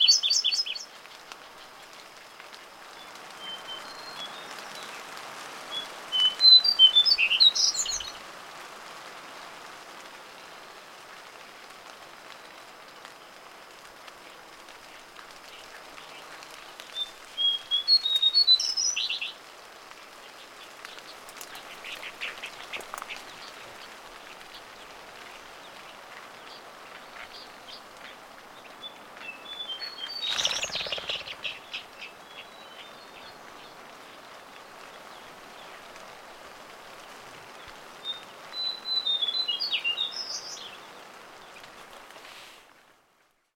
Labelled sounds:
Lesser Shortwing (Brachypteryx leucophris)
- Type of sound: song